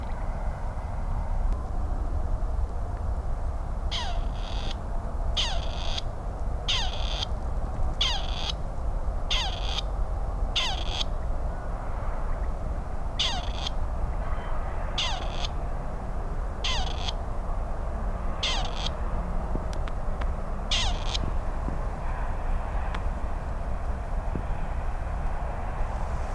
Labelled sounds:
Grey Partridge (Perdix perdix)
- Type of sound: call
- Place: Kirchheimer Bruch, Parsdorf, Oberbayern, Bayern, Germany
- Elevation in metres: 500
- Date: 2018-06-26 22:00